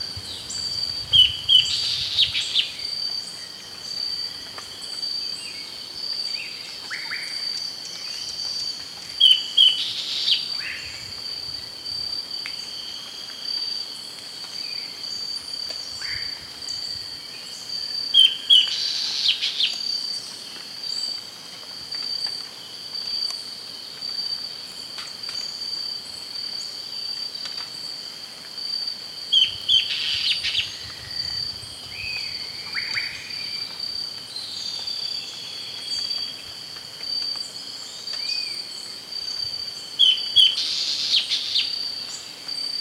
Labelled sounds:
Klages's Antbird (Drymophila klagesi)
- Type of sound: song
- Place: Campamento La Trampa, Tachira, Venezuela
- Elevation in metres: 1000
- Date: 2000-08-02 09:00
- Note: ID certainty 100%. (Archiv. tape 115 side A track 4 seq. A)